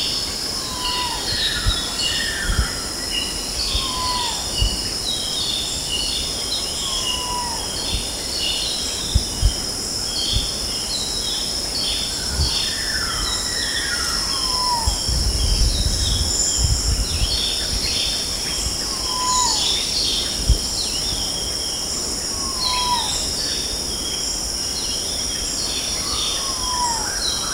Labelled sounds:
Dark-throated Oriole (Oriolus xanthonotus)
- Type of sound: song